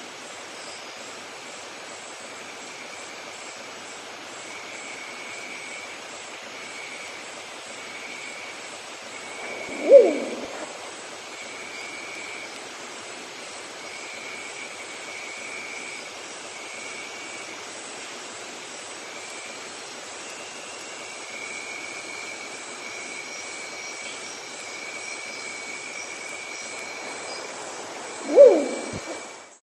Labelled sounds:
Mottled Owl (Strix virgata)
- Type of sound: song